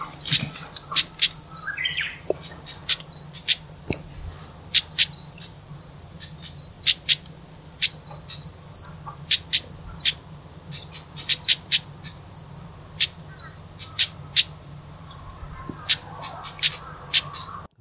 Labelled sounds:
Stejneger's Stonechat (Saxicola stejnegeri)
- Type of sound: alarm call
- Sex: female
- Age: adult
- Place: Field Inn, Lake Furen, Nemuro, Hokkaido Prefecture, Japan
- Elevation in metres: 0
- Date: 2019-06-11 07:00